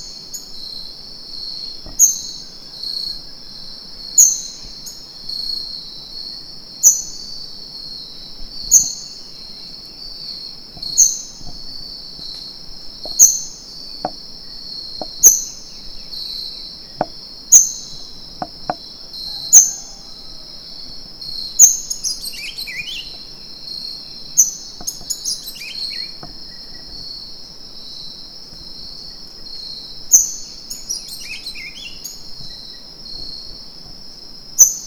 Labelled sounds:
Buff-throated Saltator (Saltator maximus)